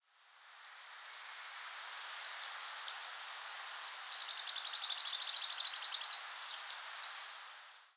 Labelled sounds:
Grassland Yellow Finch (Sicalis luteola)
- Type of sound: song
- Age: adult
- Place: Tranque La Cadellada, Batuco, Región Metropolitana, Chile
- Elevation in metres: 480
- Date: 2023-06-12 08:00
- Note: ZO050001 - Chirihue Cancion.wav